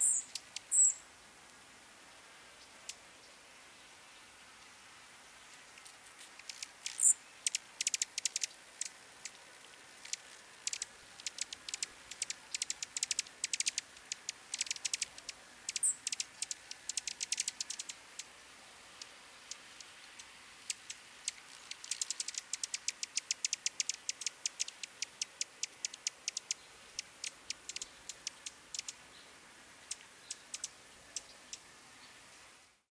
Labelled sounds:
Allen's Hummingbird (Selasphorus sasin)